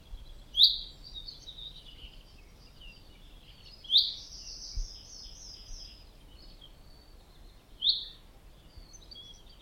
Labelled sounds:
Common Chaffinch (Fringilla coelebs)
- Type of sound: call
- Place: Saltfjärden, Kirkkonummi, Uusimaa, Finland
- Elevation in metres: 0
- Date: 2016-05-15 09:48